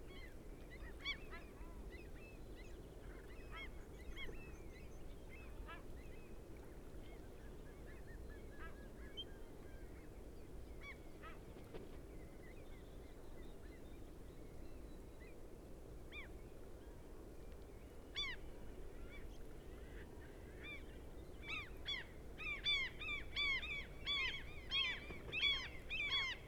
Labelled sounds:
Common Gull (Larus canus)